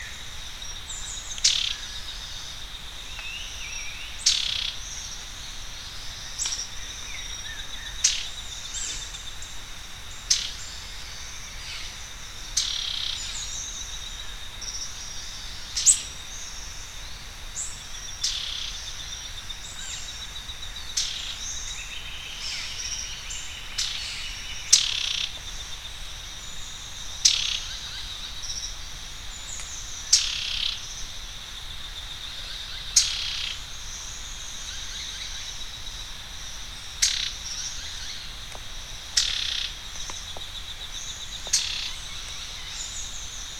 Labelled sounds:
Bahia Spinetail (Synallaxis cinerea)
- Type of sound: call
- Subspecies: cinerea
- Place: Boa Nova humid area, Bahia, Brazil
- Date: 2004-02-06 07:15
- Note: ID certainty 100%. (Archiv. tape 308 side B track 33 seq. A)